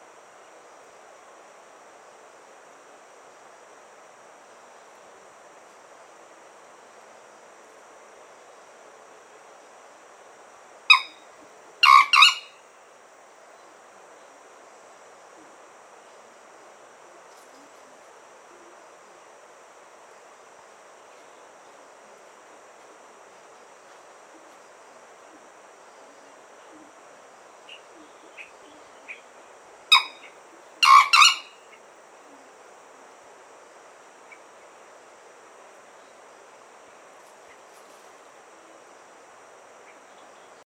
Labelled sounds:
Sri Lanka Junglefowl (Gallus lafayettii)
- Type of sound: song